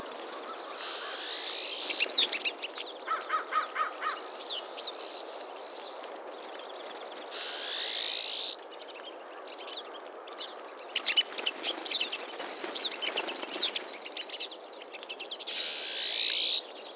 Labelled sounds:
Pine Siskin (Spinus pinus)
- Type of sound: call
- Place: Cameron Pass, Jackson County, Colorado, United States
- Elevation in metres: 3000
- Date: 2007-03-30 18:45